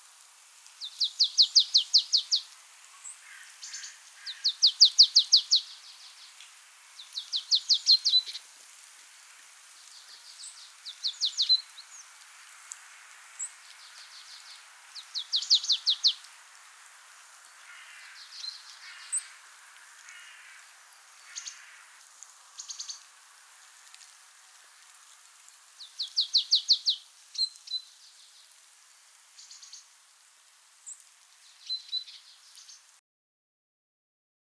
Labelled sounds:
Marsh Tit (Poecile palustris)